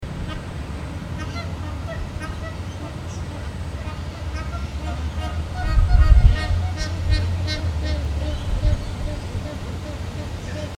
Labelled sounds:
Magpie Goose (Anseranas semipalmata)
- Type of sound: call
- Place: Edge Hill, Cairns Regional, Queensland, Australia
- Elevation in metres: 0
- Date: 2015-06-11 13:30
- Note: Incoming flying bird, ceremonial call